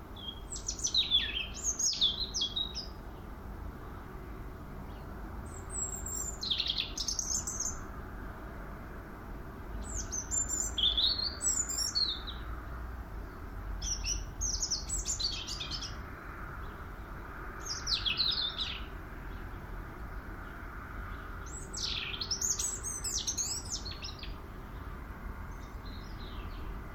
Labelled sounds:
European Robin (Erithacus rubecula)